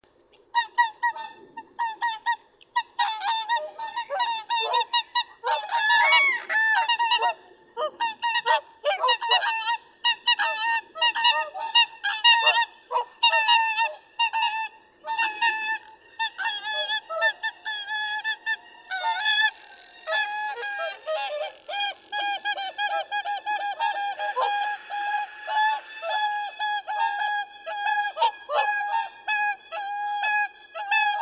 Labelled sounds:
Whooper Swan (Cygnus cygnus)
- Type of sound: flight call, song
- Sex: female, male
- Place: Gmina Zatory (near Burlaki), pułtuski, mazowieckie, Poland
- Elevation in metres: 70
- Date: 2015-02-28 16:00
- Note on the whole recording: Incoming pair, 0:18 - landing, 0:21 - "singing" in duet. Other in the background